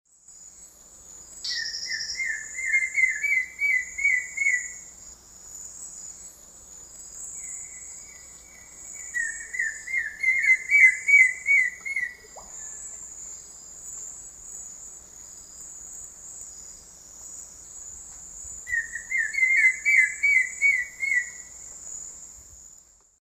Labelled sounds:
White-shouldered Antbird (Percnostola melanoceps)
- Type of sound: duet
- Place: Sucumbíos: 'La Selva Jungle Lodge', n bank Río Napo, Ecuador
- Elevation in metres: 220